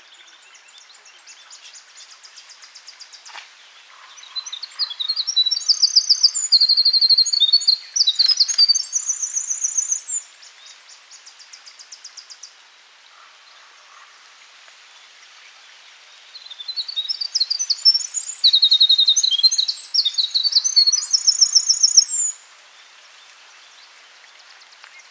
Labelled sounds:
Winter Wren (Troglodytes hiemalis)
- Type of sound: song